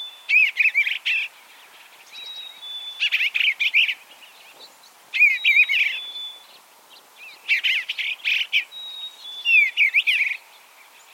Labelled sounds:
Eastern Bluebird (Sialia sialis)
- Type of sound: song